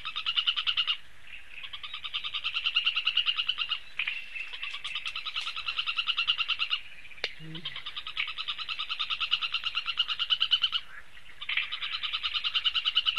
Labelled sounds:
Eurasian Bittern (Botaurus stellaris)
- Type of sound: alarm call